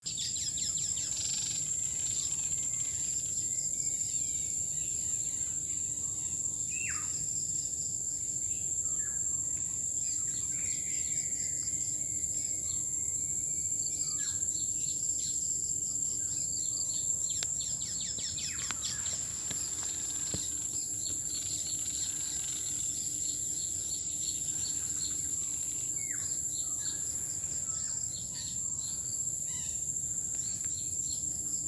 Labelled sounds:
Golden-backed Weaver (Ploceus jacksoni)
- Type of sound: song
- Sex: male
- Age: adult
- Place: Kranji Marshes, Singapore
- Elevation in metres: 10
- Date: 2022-07-17 07:25